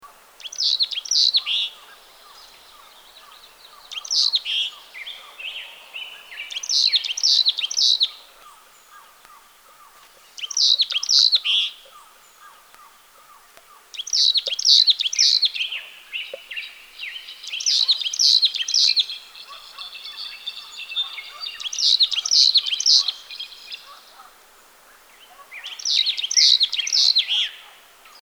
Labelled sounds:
Mexican Chickadee (Poecile sclateri)
- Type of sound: song
- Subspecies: sclateri
- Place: Reserva de la Chara Pinta (Tufted Jay Preserve), Sinaloa, Mexico
- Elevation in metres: 2200
- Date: 2015-04-14 08:58